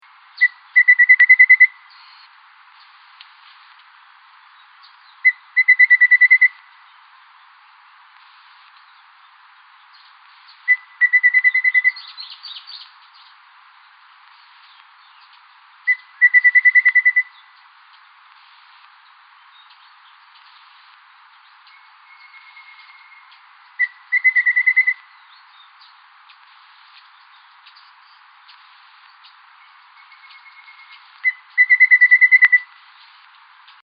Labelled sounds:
Golden Babbler (Cyanoderma chrysaeum)
- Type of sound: song
- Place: Tam Dao, Vietnam